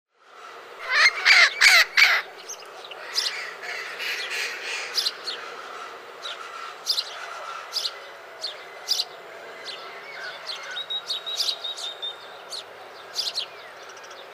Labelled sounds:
Red-crowned Amazon (Amazona viridigenalis)
- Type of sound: call
- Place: Valley Nature Center, Weslaco, Hidalgo County, Texas, United States
- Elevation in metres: 30
- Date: 2015-05-14 08:10
- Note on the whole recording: one on top of dead tree making various calls, more in background